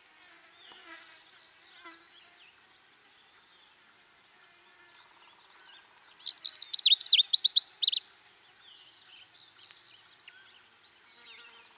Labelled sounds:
Lazuli Bunting (Passerina amoena)
- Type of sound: song